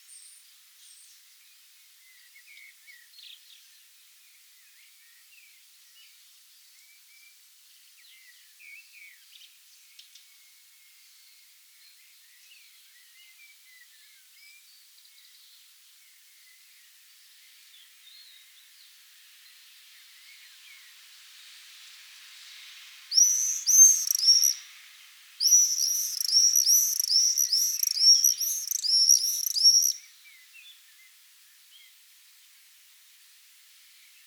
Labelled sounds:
Common Swift (Apus apus)
- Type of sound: call